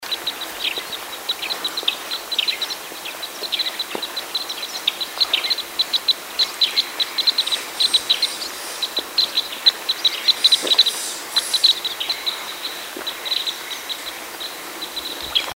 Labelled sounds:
Red Crossbill (Loxia curvirostra)
- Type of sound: flight call
- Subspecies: himalayensis
- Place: Road to Chele La, Bhutan
- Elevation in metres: 2800
- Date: 2012-11-04 11:00